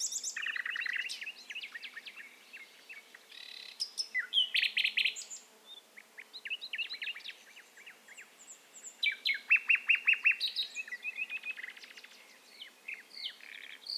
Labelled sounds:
Common Nightingale (Luscinia megarhynchos)
- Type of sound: song